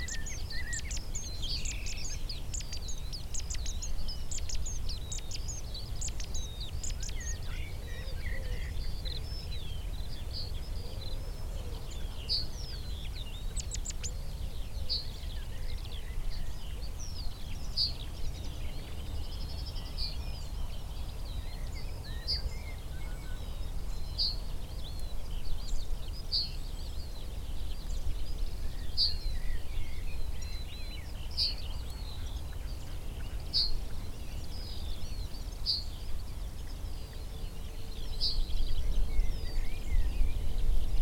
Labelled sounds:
Long-tailed Tit (Aegithalos caudatus)